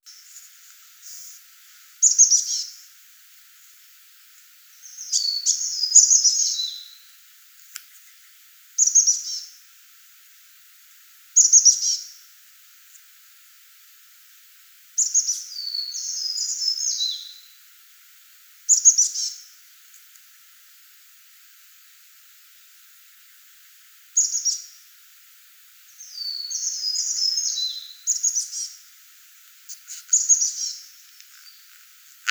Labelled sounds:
Chestnut-backed Chickadee (Poecile rufescens)
- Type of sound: call
- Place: Sandy Creek Main Road, Remote, Coos County, Oregon, United States
- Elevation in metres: 320
- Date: 2021-05-03 10:37